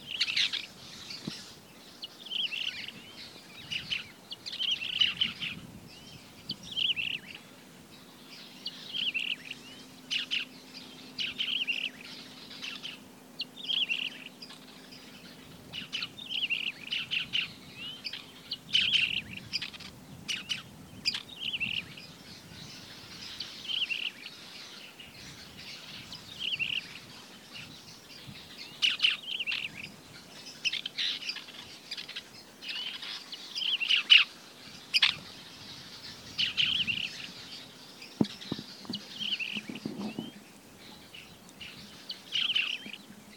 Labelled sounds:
Levaillant's Cisticola (Cisticola tinniens)
- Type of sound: call
- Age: adult
- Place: Preezfontein stream, Jagersfontein, Free State, South Africa
- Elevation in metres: 1400
- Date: 2022-09-26 10:30